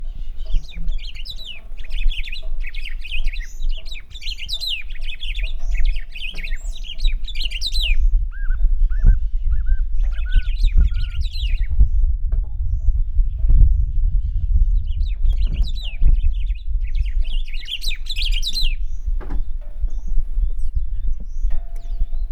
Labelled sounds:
Black-throated Saltator (Saltatricula atricollis)
- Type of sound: song
- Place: São Roque de Minas, Minas Gerais, Brazil
- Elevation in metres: 1200
- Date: 2019-10-24 09:10